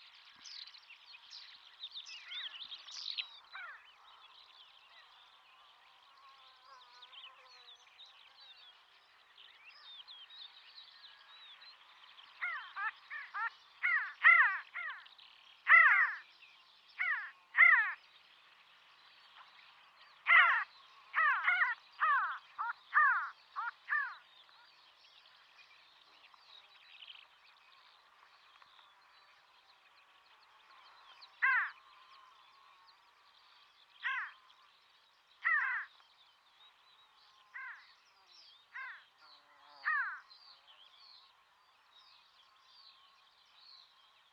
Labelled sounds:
Pin-tailed Sandgrouse (Pterocles alchata)